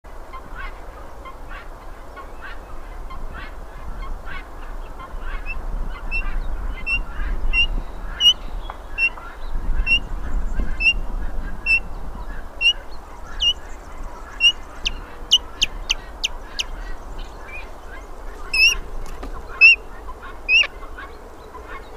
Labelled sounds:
Black-winged Kite (Elanus caeruleus)
- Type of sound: call, flight call
- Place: espartinas, sevilla, andalucía, Spain
- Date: 2017-01-07